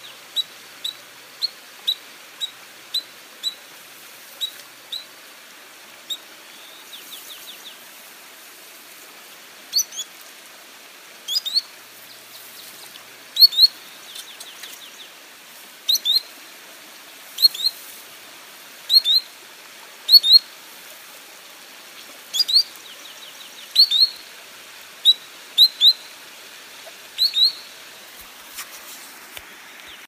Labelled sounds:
Spotted Sandpiper (Actitis macularius)